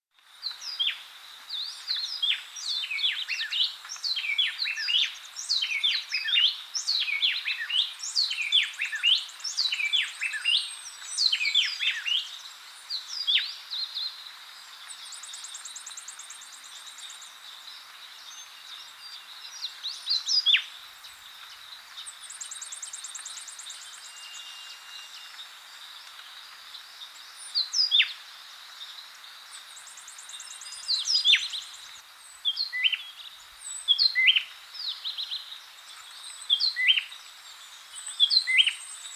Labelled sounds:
Grey-breasted Wood Wren (Henicorhina leucophrys)
- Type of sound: song
- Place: Abra Patricia road, San Martín, Peru
- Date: 2007-12-29 06:10
- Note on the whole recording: ID certainty 100%. (Archiv. tape 523 side A track 61 seq. A)